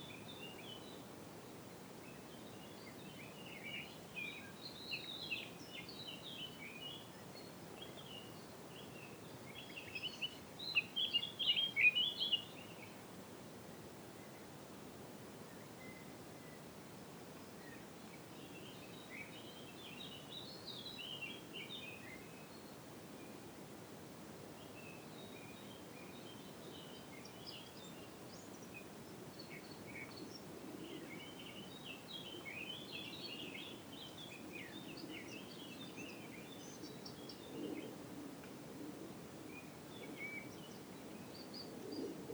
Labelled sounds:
Eurasian Blackcap (Sylvia atricapilla)
- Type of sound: song